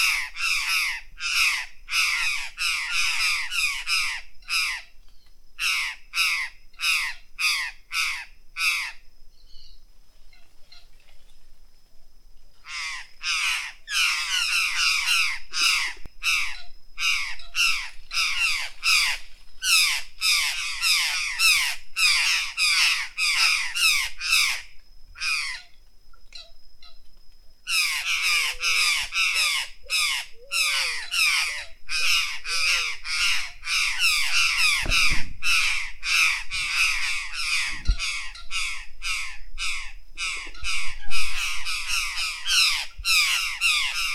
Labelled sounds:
Curl-crested Jay (Cyanocorax cristatellus)